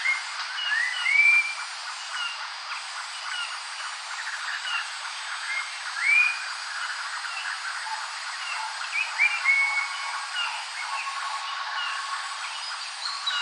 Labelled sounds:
Tanzanian Illadopsis (Illadopsis distans)
- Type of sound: song